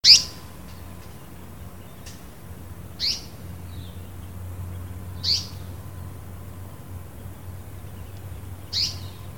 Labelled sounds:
African Paradise Flycatcher (Terpsiphone viridis)
- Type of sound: call
- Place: Kastanjeberg, Stellenbosch, Cape Winelands, Western Cape, South Africa
- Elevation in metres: 260
- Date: 2016-01-12 08:00